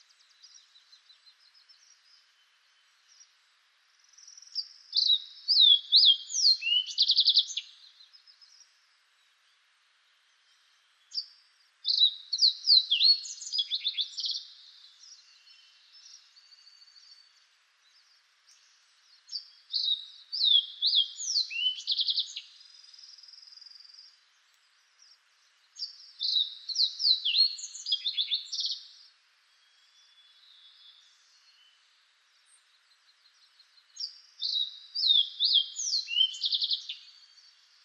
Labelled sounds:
Sooty Fox Sparrow (Passerella unalaschcensis)
- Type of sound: song